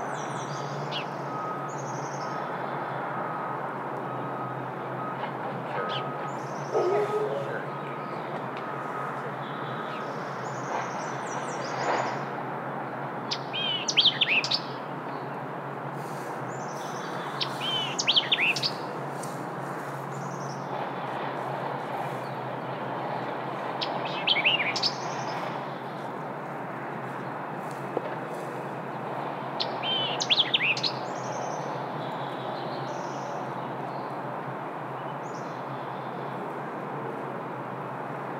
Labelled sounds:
White-eyed Vireo (Vireo griseus)
- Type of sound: song